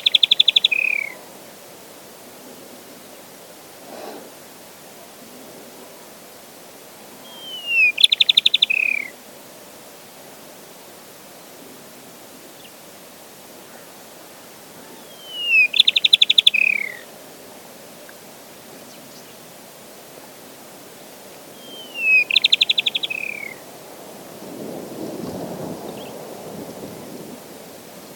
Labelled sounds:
African Rock Pipit (Anthus crenatus)
- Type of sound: song